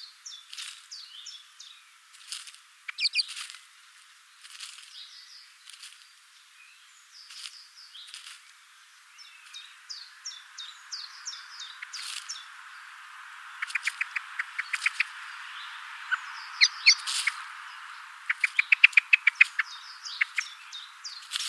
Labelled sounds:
Common Blackbird (Turdus merula)